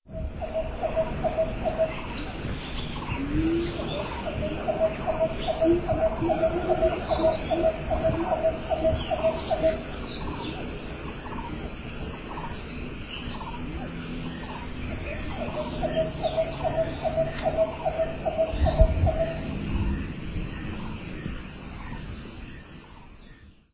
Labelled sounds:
Golden-whiskered Barbet (Megalaima chrysopogon)
- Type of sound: call
- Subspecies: laeta
- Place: Bentong, Bentong, Pahang, Malaysia
- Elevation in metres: 900
- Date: 2013-08-18 09:30